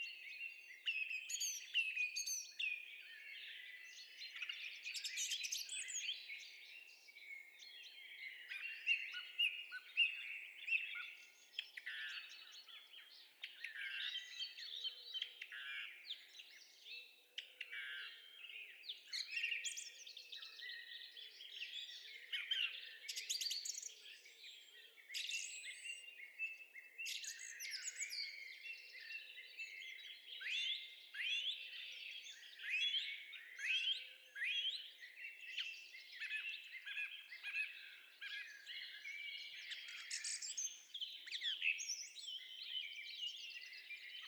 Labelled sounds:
Song Thrush (Turdus philomelos)
- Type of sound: song